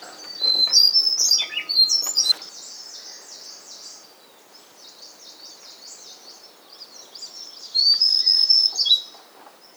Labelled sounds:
Himalayan Shortwing (Brachypteryx cruralis)
- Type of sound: song
- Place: Tambon Ban Luang, Amphoe Chom Thong, Chang Wat Chiang Mai, Thailand
- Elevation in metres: 2600
- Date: 2014-03-04 08:00